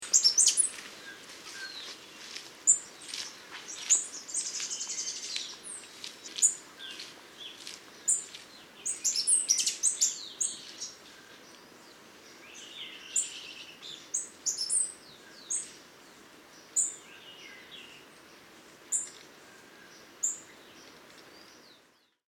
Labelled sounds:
Sooty-capped Bush Tanager (Chlorospingus pileatus)